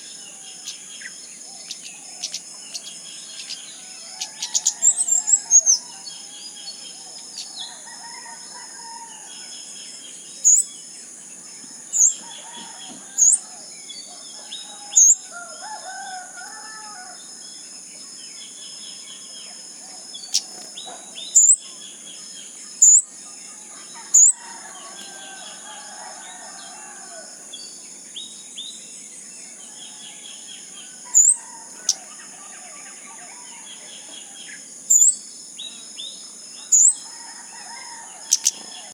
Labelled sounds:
Scarlet-backed Flowerpecker (Dicaeum cruentatum)